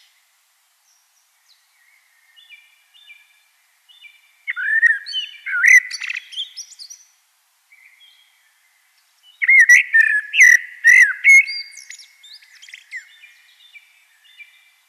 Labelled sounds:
Common Blackbird (Turdus merula)
- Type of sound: song